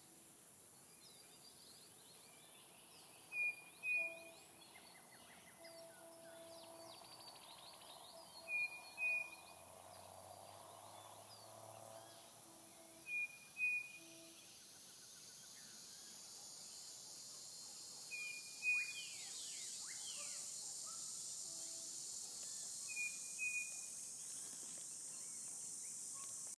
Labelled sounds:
Striped Cuckoo (Tapera naevia)
- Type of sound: song